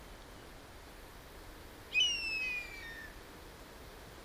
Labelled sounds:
Savanna Hawk (Buteogallus meridionalis)
- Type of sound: call
- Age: adult
- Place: Rizières, Mana, French Guiana
- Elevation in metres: 0
- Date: 2020-09-10 17:30